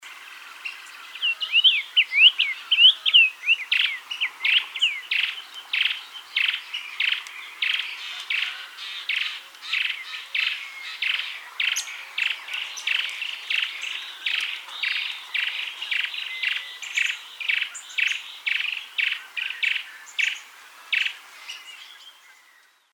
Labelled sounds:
Black-faced Tanager (Schistochlamys melanopis)
- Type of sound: song
- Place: Agua Fria Road, Chapada dos Guimaraes, MT, Brazil
- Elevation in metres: 400
- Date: 2000-08-30 07:24